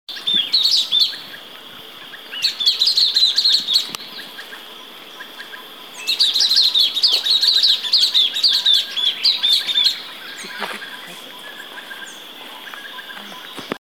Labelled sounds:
White-chinned Prinia (Schistolais leucopogon)
- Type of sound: song
- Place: Kinkiizi, Kanungu, Western Region, Uganda
- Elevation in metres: 1500
- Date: 2015-07-15 08:15